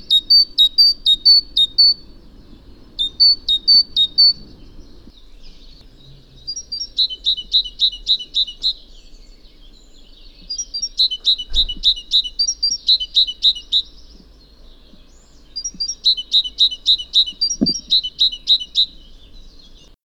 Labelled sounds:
Great Tit (Parus major)
- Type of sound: song